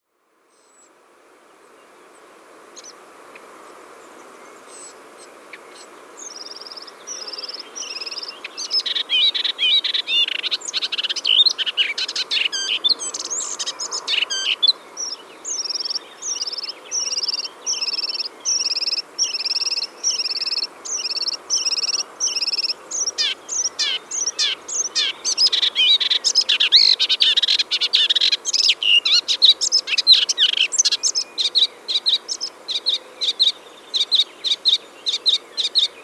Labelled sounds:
Melodious Warbler (Hippolais polyglotta)
- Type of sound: song
- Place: Monte Solane, Valpolicella, Verona, Veneto, Italy
- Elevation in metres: 550
- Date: 2011-05-29 06:00